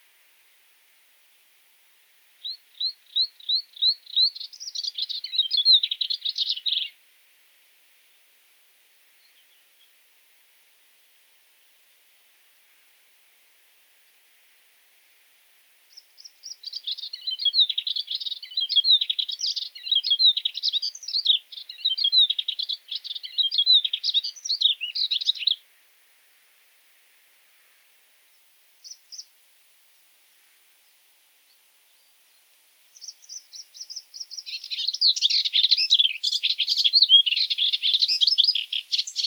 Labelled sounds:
Melodious Warbler (Hippolais polyglotta)
- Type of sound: song